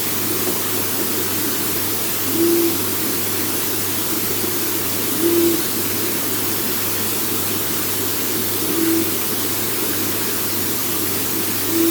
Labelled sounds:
Long-eared Owl (Asio otus)
- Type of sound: song